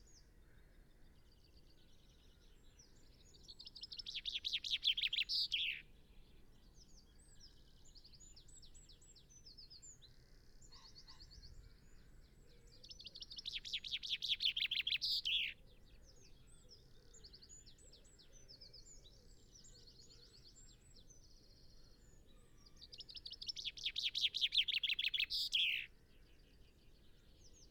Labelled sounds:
Common Chaffinch (Fringilla coelebs)